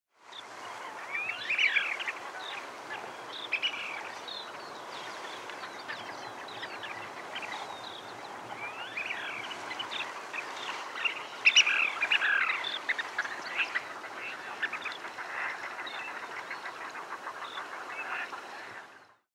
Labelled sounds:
Chiloe Wigeon (Mareca sibilatrix)
- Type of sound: call
- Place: Northern Tierra del Fuego, XII Región, Chile
- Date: 2018-12-12 08:00